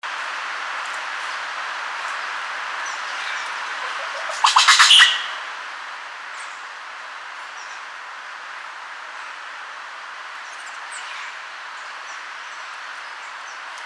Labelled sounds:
Dusky-green Oropendola (Psarocolius atrovirens)
- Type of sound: song
- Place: Cock-of-the-Rock Lodge, San Pedro, Pilcopata Road, Dpto. Cusco, Peru
- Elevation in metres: 1400
- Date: 2018-05-23 16:14